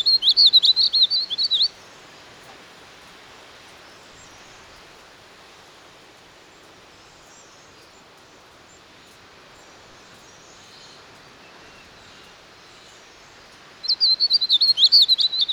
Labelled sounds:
Verditer Flycatcher (Eumyias thalassinus)
- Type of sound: song